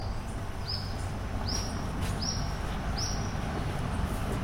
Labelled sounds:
Olive-faced Flatbill (Tolmomyias viridiceps)
- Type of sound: song
- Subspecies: viridiceps
- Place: Ridge south of Miazi, Nangaritza, Zamora-Chinchipe, Ecuador
- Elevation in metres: 1100
- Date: 2020-02-02 08:57